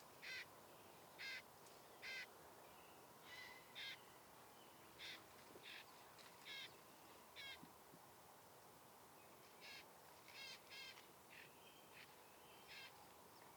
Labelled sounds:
Eurasian Reed Warbler (Acrocephalus scirpaceus)